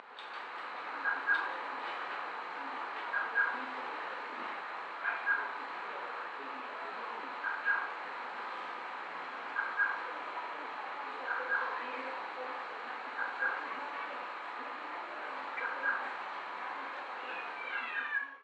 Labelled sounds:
Philippine Nightjar (Caprimulgus manillensis)
- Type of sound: call
- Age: adult
- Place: Quezon City, Metro Manila, Metro Manila, Philippines
- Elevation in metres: 80
- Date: 2021-03-30 19:30
- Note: Audio subjected to band-pass filtering